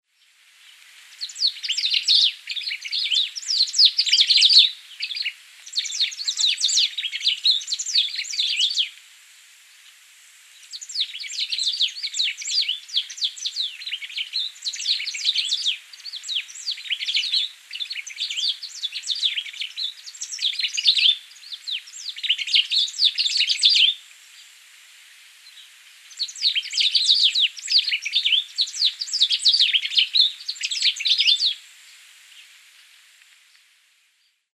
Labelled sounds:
Black-throated Saltator (Saltatricula atricollis)
- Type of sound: song
- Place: Laguna Blanca, San Pedro, Paraguay
- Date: 2000-06-10